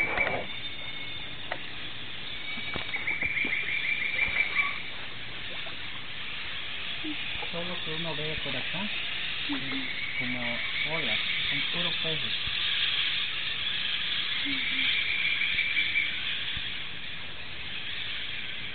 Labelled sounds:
Black-banded Woodcreeper (Dendrocolaptes picumnus)
- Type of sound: song